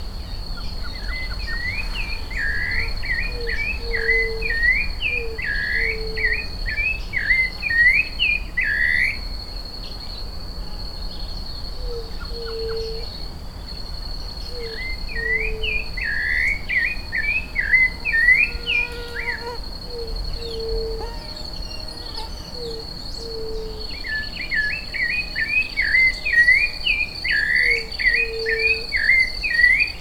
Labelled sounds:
Rufous-bellied Thrush (Turdus rufiventris)
- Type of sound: song
- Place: Victoria, Entre Ríos, Argentina
- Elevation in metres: 10
- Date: 2023-11-19 10:10